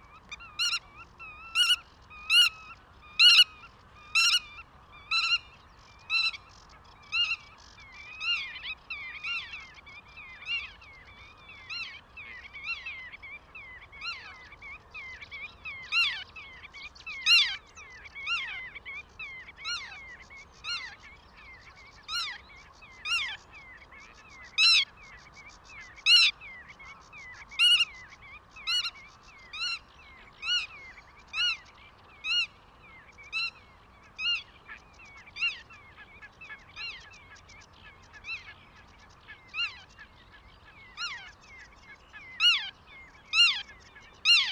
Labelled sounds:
Black-tailed Godwit (Limosa limosa)